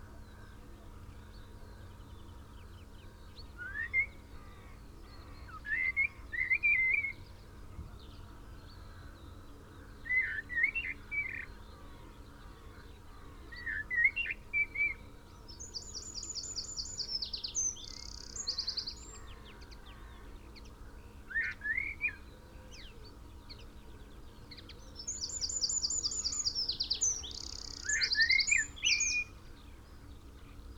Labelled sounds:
Common Blackbird (Turdus merula)
- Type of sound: song